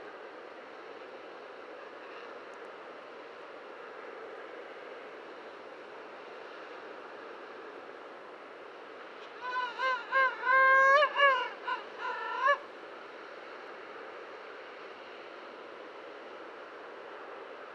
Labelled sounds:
King Penguin (Aptenodytes patagonicus)
- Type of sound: call